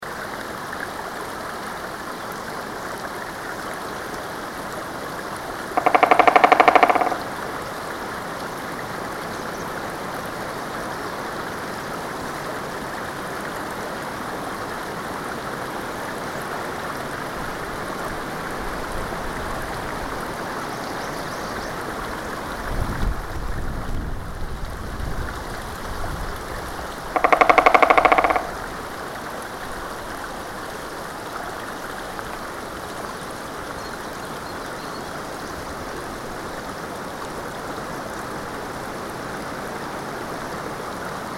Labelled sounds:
Eurasian Three-toed Woodpecker (Picoides tridactylus)
- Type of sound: drumming
- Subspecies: funebris
- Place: Baxi, Sichuan, China
- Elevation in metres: 3600
- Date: 2014-07-19 06:12
- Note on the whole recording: Male about 10-15 meters up in a dead coniferous tree full of pecking holes. Seen very nicely in scope (three toes, indeed!). Mountain streams on background. Recorded with internal microphone of Edirol R09-HR